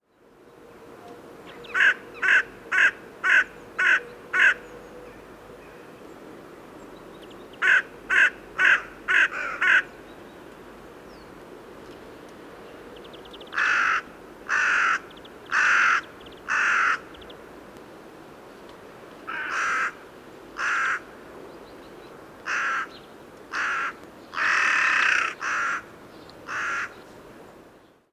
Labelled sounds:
Hooded Crow (Corvus cornix)
- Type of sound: call
- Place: Tartu, Tartu City, Tartu maakond, Estonia
- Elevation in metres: 70
- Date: 2021-01-07 08:00